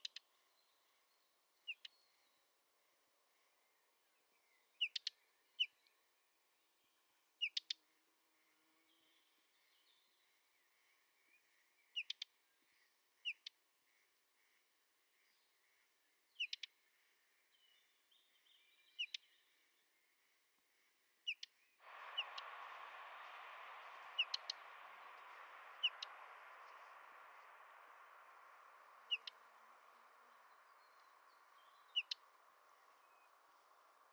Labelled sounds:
Whinchat (Saxicola rubetra)
- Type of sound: call